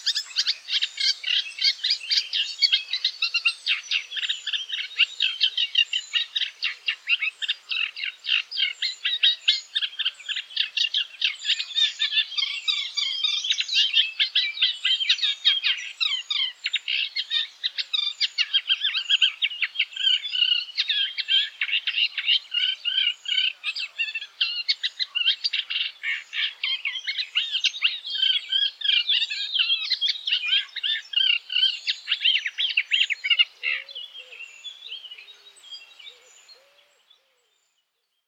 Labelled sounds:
Eurasian Reed Warbler (Acrocephalus scirpaceus)
- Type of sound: song